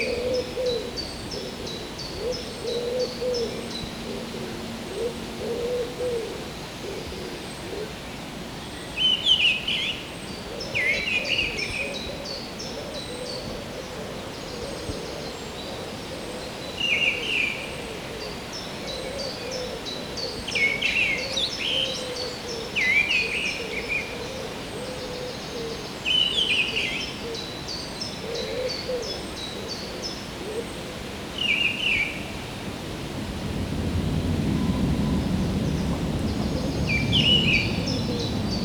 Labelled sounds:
Mistle Thrush (Turdus viscivorus)
- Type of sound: song